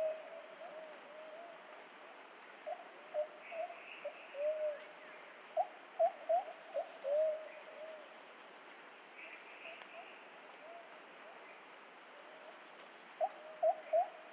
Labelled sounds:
Plumbeous Pigeon (Patagioenas plumbea)
- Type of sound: song